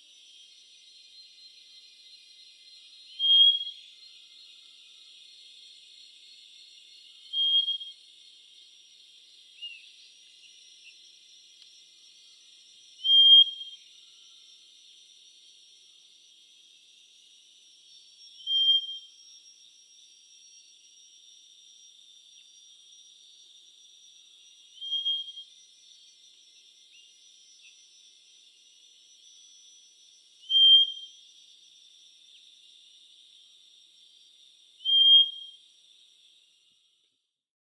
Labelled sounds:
Rufous-winged Philentoma (Philentoma pyrhoptera)